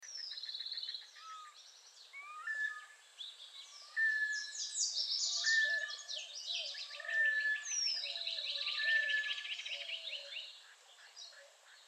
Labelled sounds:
Grey Hawk (Buteo plagiatus)
- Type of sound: song
- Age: adult
- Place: San Bernardino National Wildlife Refuge, Cochise County, Arizona, United States
- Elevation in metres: 1100
- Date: 2020-05-09 08:23
- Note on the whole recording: interval altered at 0:18; not seen actually singing (but seen in the area); from mid-levels of the cottonwoods; interval altered at 2:51 for a song believed to be by the mate, partly because I had just seen a bird fly by coming from the location of the first three songs